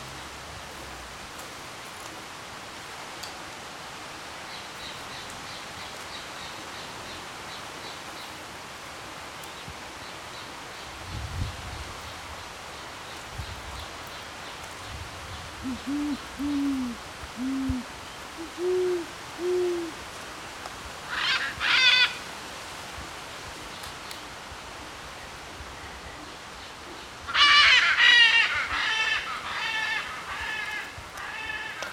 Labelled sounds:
Great Horned Owl (Bubo virginianus)
- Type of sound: song